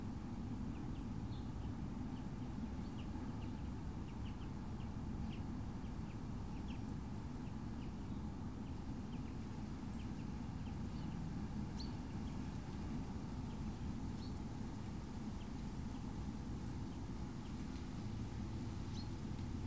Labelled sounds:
Brambling (Fringilla montifringilla)
- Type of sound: call, flight call
- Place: Amersfoort, Graaf Janlaan, Utrecht, Netherlands
- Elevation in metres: 10
- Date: 2018-10-29 07:00
- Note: night recording in garden. Birds fouraging on seeds of sunflower. probably same bird(s) as XC440671